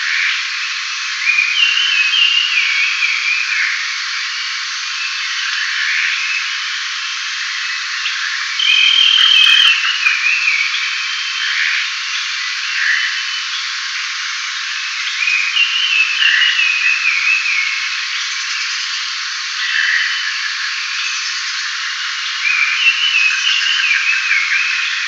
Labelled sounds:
Abyssinian Thrush (Turdus abyssinicus)
- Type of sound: song